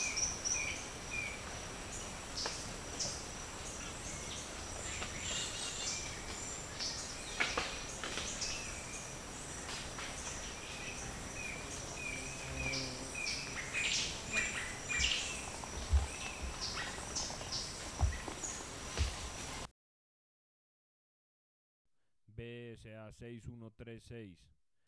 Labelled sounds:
Yellow-throated Antwren (Myrmotherula ambigua)